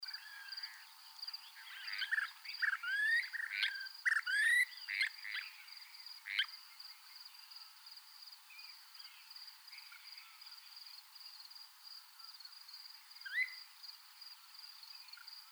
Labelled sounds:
Brown-crested Flycatcher (Myiarchus tyrannulus)
- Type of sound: call
- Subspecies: magister
- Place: United States Portal, Arizona, United States
- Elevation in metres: 1400
- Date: 2012-07-03 04:32